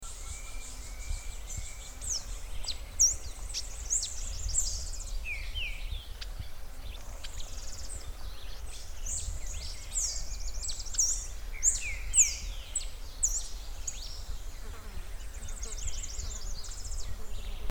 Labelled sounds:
Grey-throated Warbling Finch (Microspingus cabanisi)
- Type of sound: song
- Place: Forestal Belga (Cruce Caballero), San Pedro, Misiones, Argentina
- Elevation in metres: 420
- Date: 2019-10-15 10:00
- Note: BLL526-24 "AVES ARGENTINAS/AOP Inventario Fauna"